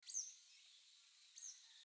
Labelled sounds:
Eastern Yellow Wagtail (Motacilla tschutschensis)
- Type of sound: call
- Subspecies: macronyx
- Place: Kiat Ngong wetland, Laos
- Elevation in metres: 150
- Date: 2008-12-20 06:00